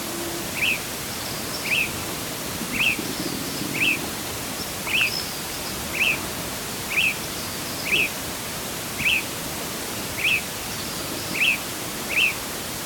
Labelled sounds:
Chilean Elaenia (Elaenia chilensis)
- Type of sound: dawnsong